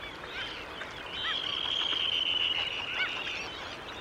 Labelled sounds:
Dunlin (Calidris alpina)
- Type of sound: flight call, song
- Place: Straumsbukta, Norway
- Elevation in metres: 1
- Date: 2014-05-23 05:30